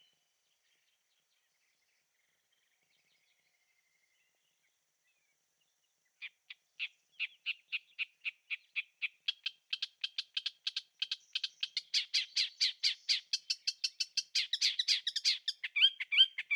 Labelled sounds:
Thick-billed Warbler (Arundinax aedon)
- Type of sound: song